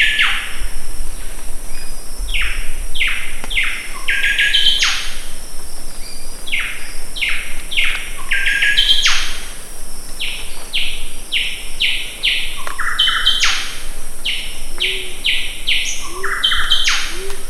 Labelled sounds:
Oriole Whistler (Pachycephala orioloides)
- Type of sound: song